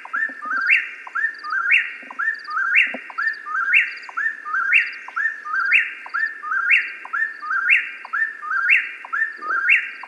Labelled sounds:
Eastern Whip-poor-will (Antrostomus vociferus)
- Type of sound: song